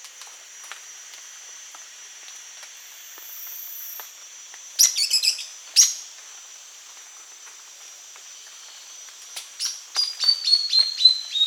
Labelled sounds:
Black-tailed Leaftosser (Sclerurus caudacutus)
- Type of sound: call